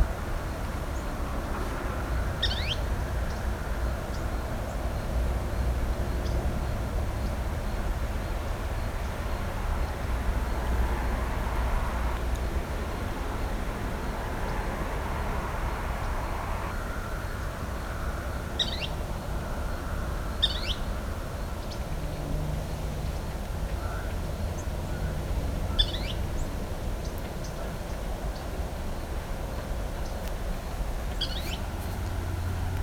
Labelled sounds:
Thick-billed Kingbird (Tyrannus crassirostris)
- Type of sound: call
- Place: Griffith Park (near Los Angeles), Los Angeles County, California, United States
- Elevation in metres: 260
- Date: 2023-11-13 12:00